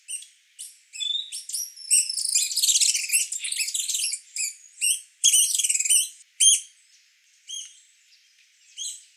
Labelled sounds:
Slaty-capped Flycatcher (Leptopogon superciliaris)
- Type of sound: call
- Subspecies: superciliaris
- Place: Pichincha: Mindo 1275 m, Ecuador
- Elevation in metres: 1300
- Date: 2023-06-09 11:30